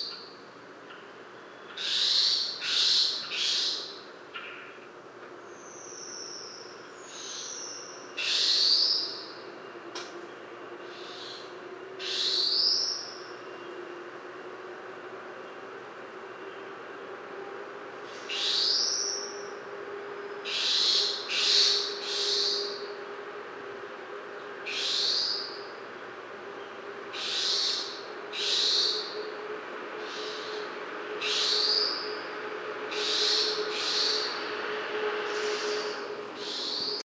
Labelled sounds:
Taiwan Whistling Thrush (Myophonus insularis)
- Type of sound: call
- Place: Nuannuan, Taiwan
- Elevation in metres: 280
- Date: 2020-01-06 06:00